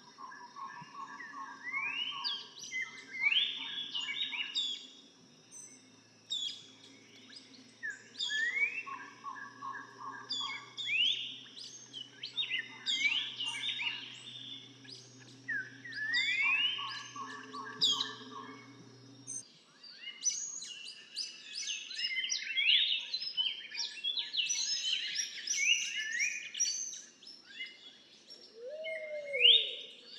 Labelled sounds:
Cinnamon-bellied Saltator (Saltator grandis)